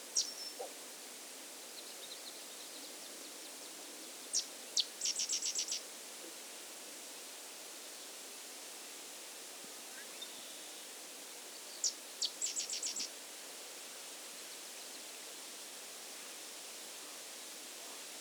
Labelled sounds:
Sedge Wren (Cistothorus stellaris)
- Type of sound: song